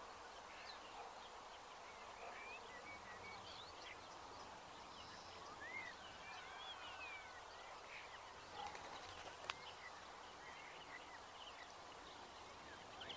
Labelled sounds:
Spotless Starling (Sturnus unicolor)
- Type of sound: song